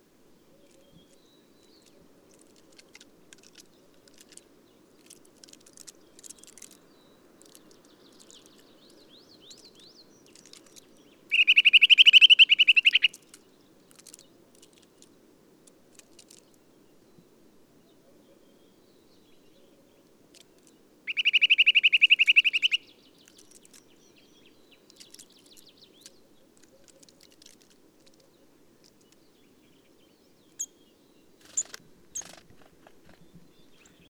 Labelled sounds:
Eurasian Nuthatch (Sitta europaea)